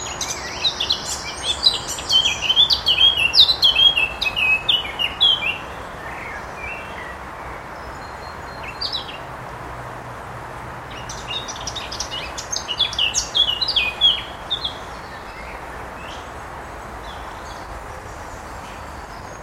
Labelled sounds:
Eurasian Blackcap (Sylvia atricapilla)
- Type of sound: song
- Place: Woluwe-Saint-Pierre, Bruxelles, Belgium
- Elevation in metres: 50
- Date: 2015-06-14 12:05